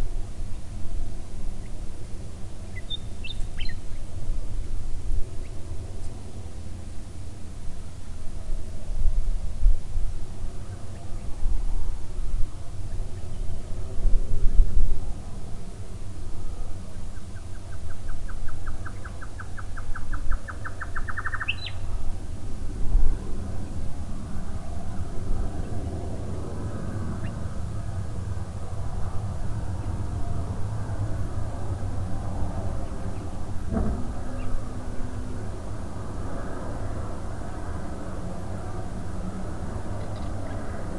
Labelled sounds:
Grey Shrikethrush (Colluricincla harmonica)
- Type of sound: song